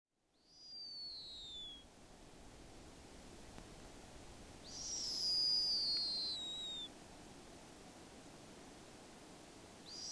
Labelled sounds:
Snowy Owl (Bubo scandiacus)
- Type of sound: begging call, wingbeats of adult bird
- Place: Norrbottens län, Sweden
- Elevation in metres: 400
- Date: 2015-07-14 22:32